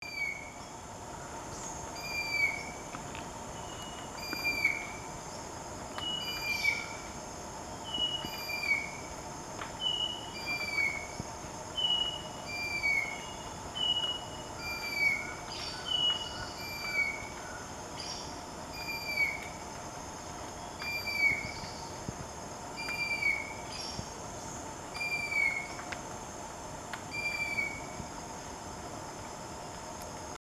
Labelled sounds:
Rufous-crowned Antpitta (Pittasoma rufopileatum)
- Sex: male
- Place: Carepa, Antioquia, Colombia
- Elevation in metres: 550
- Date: 2016-10-13 11:30
- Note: Individuo en sotobosque, responde al reclamo vocalizando por un espacio de 2 minutos